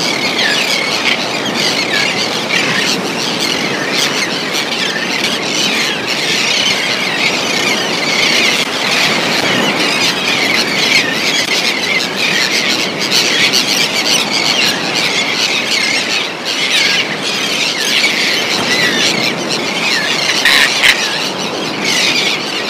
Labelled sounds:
Cabot's Tern (Thalasseus acuflavidus)